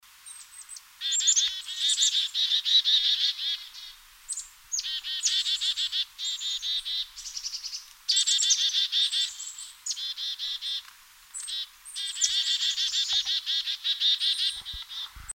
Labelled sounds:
Black-capped Chickadee (Poecile atricapillus)
- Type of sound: call
- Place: Bald Mountain Park, North RA, Oakland County, MI, United States
- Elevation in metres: 280
- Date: 2015-08-25 09:30
- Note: Big group calling. Editing: High-pass filter, cutoff frequency 1kHz, some amplification. Equipment: Olympus WS-822 digital recorder with Audio-technica ATR 6550 shotgun